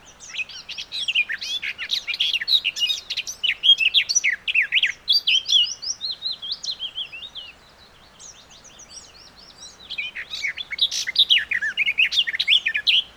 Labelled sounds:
Garden Warbler (Sylvia borin)